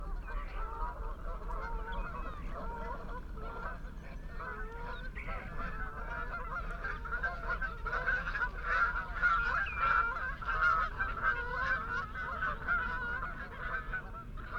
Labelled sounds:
Canada Goose (Branta canadensis)
- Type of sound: call
- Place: Suffolk Coastal District (near Gedgrave), Suffolk, England, United Kingdom
- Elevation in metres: 0
- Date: 2001-08-28
- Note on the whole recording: Canada goose soundscape ... Belpers Lagoon ... RSPB Havergate Island ... not filtered ... parabolic ... background noise